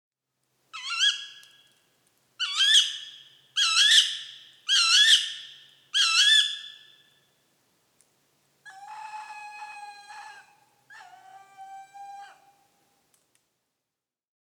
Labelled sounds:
Tawny Owl (Strix aluco)
- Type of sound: call
- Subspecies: willkonskii
- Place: Darkesh, Maneh Va Samalqan, North Khorasan Province, Iran
- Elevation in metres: 1600
- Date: 2022-04-30 01:25